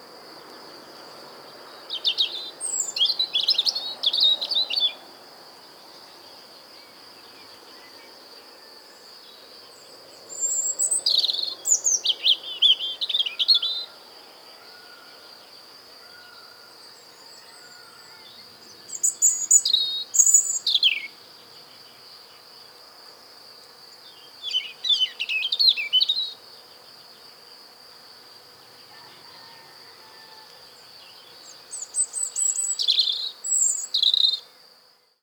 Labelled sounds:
European Robin (Erithacus rubecula)
- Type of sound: song